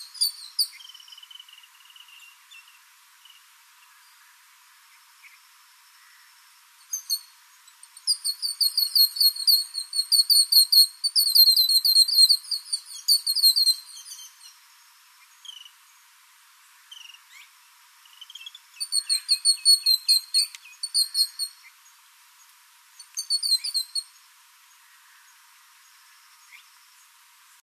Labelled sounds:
Yellow-billed Babbler (Argya affinis)